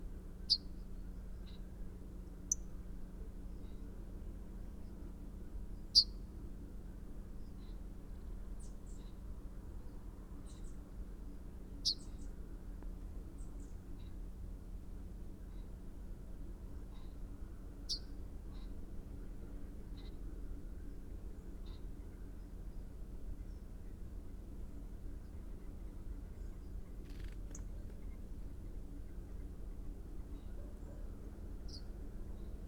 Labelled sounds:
Yellowhammer (Emberiza citrinella)
- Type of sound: call
- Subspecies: citrinella
- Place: Ryedale District, (near Helperthorpe), North Yorkshire, England, United Kingdom
- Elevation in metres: 80
- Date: 2019-11-18 07:34